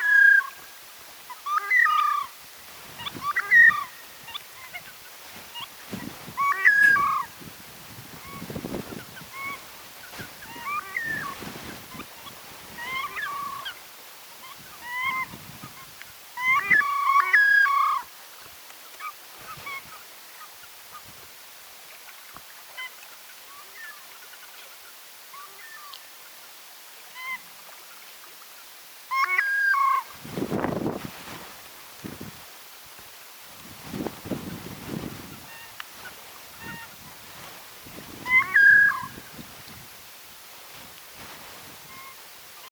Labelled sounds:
Hooded Grebe (Podiceps gallardoi)
- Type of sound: call